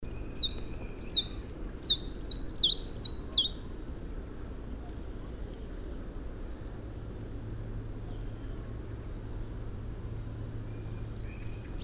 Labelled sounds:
Common Chiffchaff (Phylloscopus collybita)
- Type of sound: song
- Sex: female, male
- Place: Ryedale District (near West Heslerton), North Yorkshire, England, United Kingdom
- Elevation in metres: 160
- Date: 2012-04-07 06:51
- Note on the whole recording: Common Chiffchaff soundscape ... parabolic